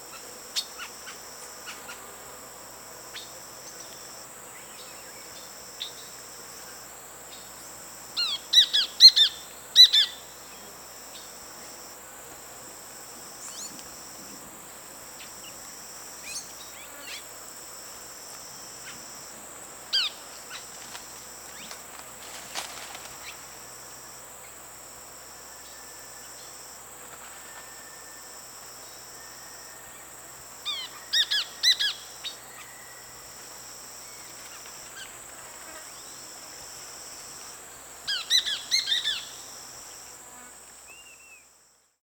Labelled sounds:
Dusky-chested Flycatcher (Myiozetetes luteiventris)
- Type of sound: call